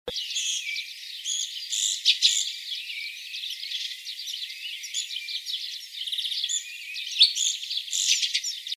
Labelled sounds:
European Greenfinch (Chloris chloris)
- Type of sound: call
- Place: Gedser, Danmarksgade, Denmark
- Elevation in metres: 8
- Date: 2017-05-07 07:57